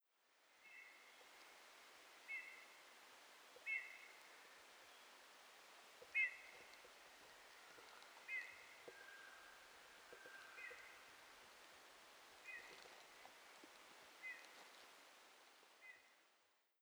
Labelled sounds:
Eurasian Bullfinch (Pyrrhula pyrrhula)
- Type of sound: flight call
- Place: Kanaküla, Saarde Parish, Pärnu maakond, Estonia
- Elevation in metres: 40
- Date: 2020-03-24 05:30